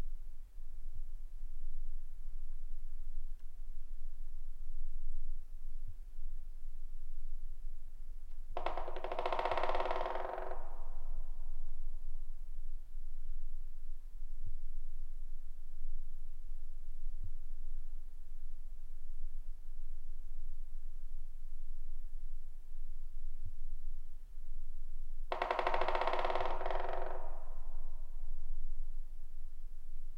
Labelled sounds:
White-backed Woodpecker (Dendrocopos leucotos)
- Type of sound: drumming